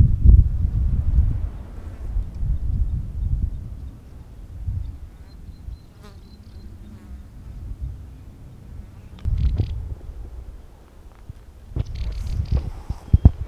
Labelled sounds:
Karoo Prinia (Prinia maculosa)
- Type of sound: call